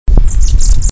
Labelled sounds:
Turquoise Dacnis (Dacnis hartlaubi)
- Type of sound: song
- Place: Tena, Laguna de pedro palo, Cundinamarca, Colombia
- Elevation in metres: 1950
- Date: 2011-12-19 08:00